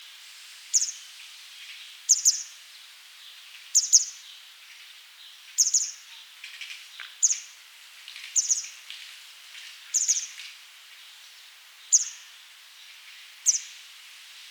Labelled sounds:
Grey Wagtail (Motacilla cinerea)
- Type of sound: begging call
- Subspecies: cinerea
- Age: juvenile
- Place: Baden-Württemberg (near Freiburg im Breisgau), Freiburg, Baden-Württemberg, Germany
- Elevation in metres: 280
- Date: 2017-06-07 15:30
- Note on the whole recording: constantly repeated (begging) call of a recently fledged juvenile while walking around a rooftop near a river